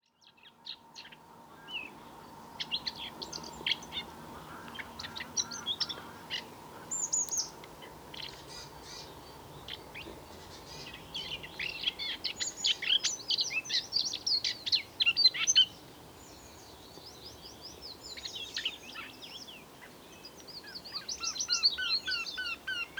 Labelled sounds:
Eurasian Blackcap (Sylvia atricapilla)
- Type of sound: subsong
- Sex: male
- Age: adult
- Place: Bro, Upplands-Bro Municipality, Stockholms län, Sweden
- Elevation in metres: 10
- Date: 2023-05-06 09:00
- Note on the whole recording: Subsong by male bird